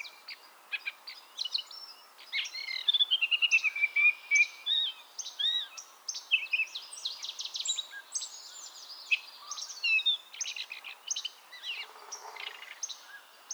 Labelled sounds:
Grey Catbird (Dumetella carolinensis)
- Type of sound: song